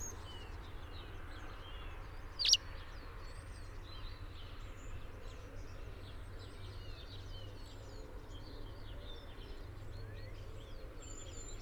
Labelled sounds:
Eurasian Tree Sparrow (Passer montanus)
- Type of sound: call
- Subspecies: montanus
- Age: adult
- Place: Ryedale District, (near Helperthorpe), North Yorkshire, England, United Kingdom
- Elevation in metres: 80
- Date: 2020-02-05 06:41
- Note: Tree sparrow call ... parabolic ... not filtered ... background noise